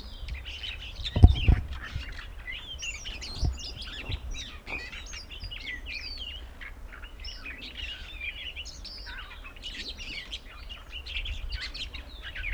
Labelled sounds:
Mocking Cliff Chat (Thamnolaea cinnamomeiventris)
- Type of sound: call
- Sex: male
- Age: adult
- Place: Holhoek lodge area, Paul Roux, Free State, South Africa
- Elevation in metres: 1700
- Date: 2023-04-18 16:00